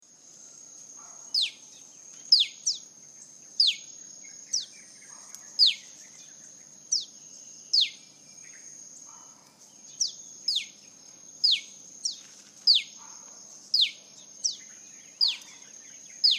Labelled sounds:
Common Tailorbird (Orthotomus sutorius)
- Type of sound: alarm call, call
- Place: Khao Sok National Park, Surat Thani, Thailand
- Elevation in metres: 90
- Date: 2016-04-10 07:00